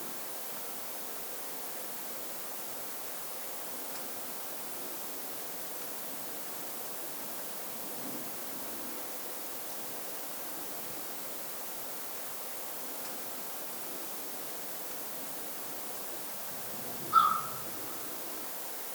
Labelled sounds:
Eurasian Bittern (Botaurus stellaris)